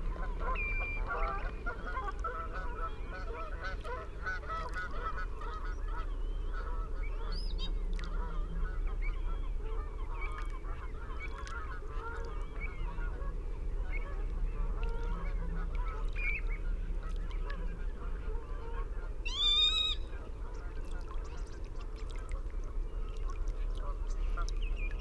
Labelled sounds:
Canada Goose (Branta canadensis)
- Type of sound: call